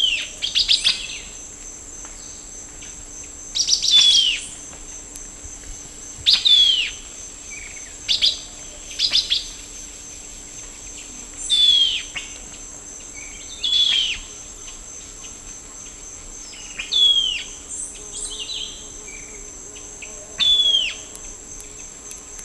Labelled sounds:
Dot-backed Antbird (Hylophylax punctulatus)
- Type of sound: call